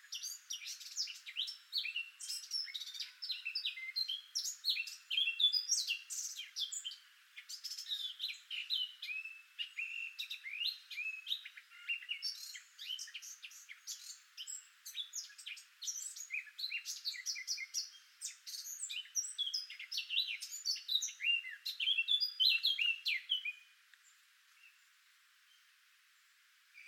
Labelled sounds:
Eurasian Blackcap (Sylvia atricapilla)
- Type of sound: song